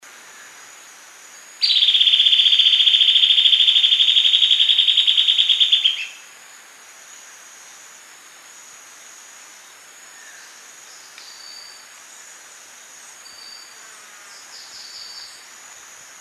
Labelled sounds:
Ceara Woodcreeper (Xiphorhynchus atlanticus)
- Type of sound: song
- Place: Serra do Quengo, Usina Frei Caneca, Jaqueira, Pernambuco, Brazil
- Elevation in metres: 710
- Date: 2003-09-29 16:40
- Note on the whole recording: DCB 456-28